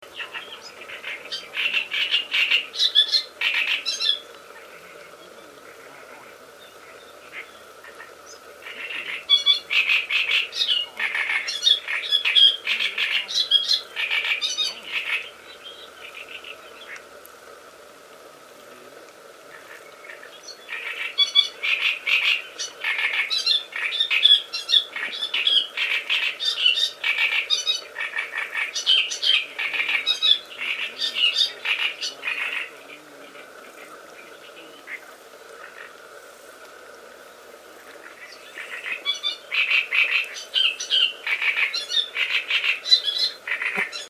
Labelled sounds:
Clamorous Reed Warbler (Acrocephalus stentoreus)
- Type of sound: song
- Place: Sorbulak lake, Almaty province, Kazakhstan
- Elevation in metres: 750
- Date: 2010-07-02